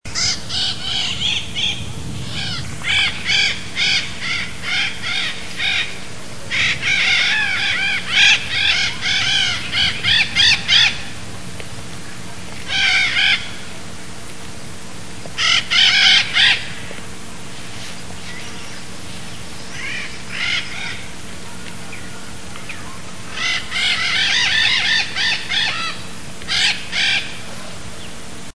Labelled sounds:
Red-shouldered Macaw (Diopsittaca nobilis)
- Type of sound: call
- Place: Estação Ecológica de Murici, Alagoas, Brazil
- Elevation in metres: 500
- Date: 2006-10-15